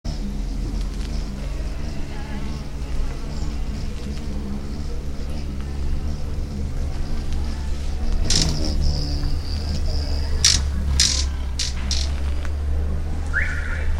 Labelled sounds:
White-bellied Woodstar (Chaetocercus mulsant)
- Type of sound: call
- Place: Parque Natural Chicaque, Cundinamarca, Colombia
- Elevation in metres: 2600
- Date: 2017-02-19 09:00
- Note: Wing noise from a male White-bellied Woodstar at a feeder, then challenged by a Colibri coruscans, which makes antagonistic calls at 0:08, 0:10 and 0:11 seconds